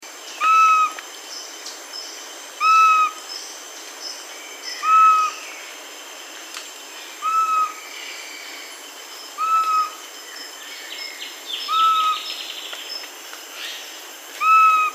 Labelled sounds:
Large-headed Flatbill (Ramphotrigon megacephalum)
- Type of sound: call
- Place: Cristalino Jungle Lodge, MT, Brazil
- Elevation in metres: 250
- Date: 2009-10-16 06:40